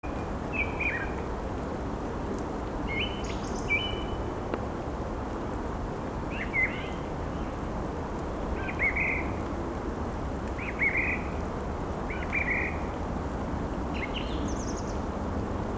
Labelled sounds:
Song Thrush (Turdus philomelos)
- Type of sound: song
- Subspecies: philomelos
- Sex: male
- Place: Cheboksary, gorod Cheboksary, Республика Чувашская - Чувашия, Russian Federation
- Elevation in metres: 190
- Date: 2015-04-16 11:30